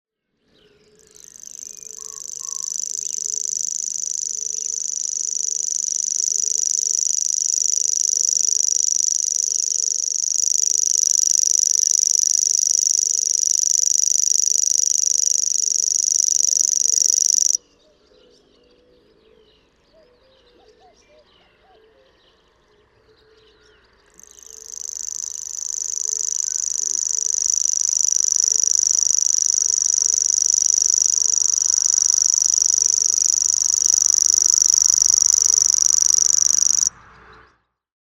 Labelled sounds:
Common Grasshopper Warbler (Locustella naevia)
- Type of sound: song
- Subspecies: naevia
- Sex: male
- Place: Gmina Łęczyca (near Łęczyca), łęczycki, województwo łódzkie, Poland
- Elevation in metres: 100
- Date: 2019-06-02 18:30
- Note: Unusual place in the middle of the village in the shrubs